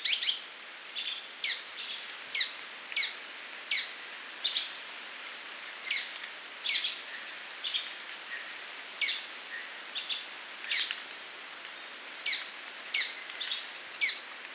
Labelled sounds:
White-flanked Antwren (Myrmotherula axillaris)
- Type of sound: call